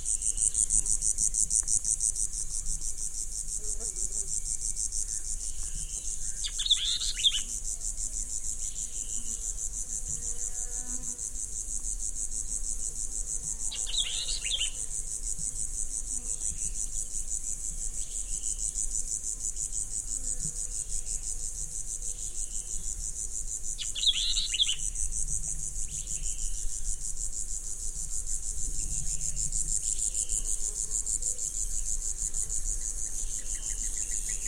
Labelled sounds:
White-eyed Vireo (Vireo griseus)
- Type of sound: song